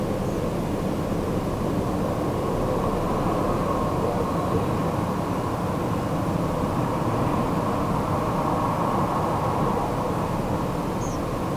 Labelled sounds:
Tree Pipit (Anthus trivialis)
- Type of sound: nocturnal flight call
- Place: Great Britain (near Allesley), West Midlands, England, United Kingdom
- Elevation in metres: 100
- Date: 2020-09-10 02:01
- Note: Recording was made from my garden in a semi-rural/suburban area on the outskirts of Coventry UK. The area borders farmland and is well wooded. This looks like a nocturnal call but its very short and I'm unable to identify it. Any suggestions would be appreciated. Note that this is a 'ghost' of the call a few seconds before the main call